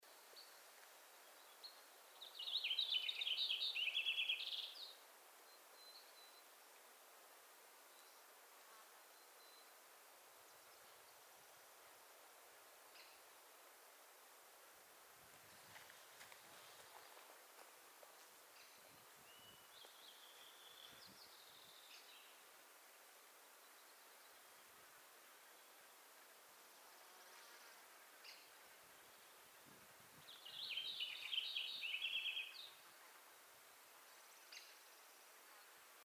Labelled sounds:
Cassin's Finch (Haemorhous cassinii)
- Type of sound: song
- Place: Observatorio area, Sierra San Pedro Martir, Baja California, Mexico
- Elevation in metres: 2500
- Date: 2001-06-16 11:40
- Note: bird No 2, 1st cut